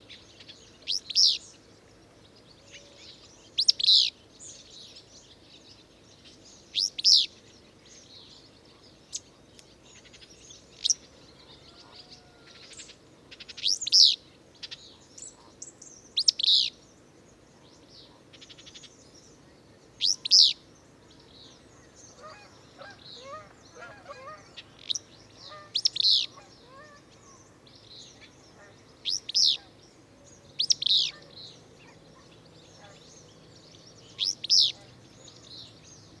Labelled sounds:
Willow Flycatcher (Empidonax traillii)
- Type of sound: call
- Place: Okanagan-Similkameen, British Columbia, Canada
- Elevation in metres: 280
- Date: 2000-07-31 05:30